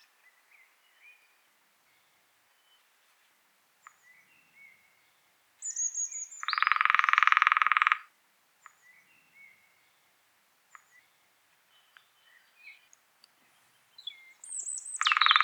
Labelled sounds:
Lesser Spotted Woodpecker (Dryobates minor)